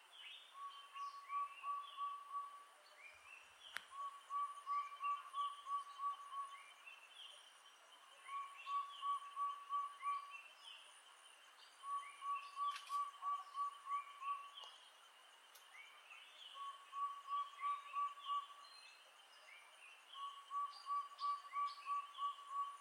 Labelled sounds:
White-spotted Flufftail (Sarothrura pulchra)
- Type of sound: song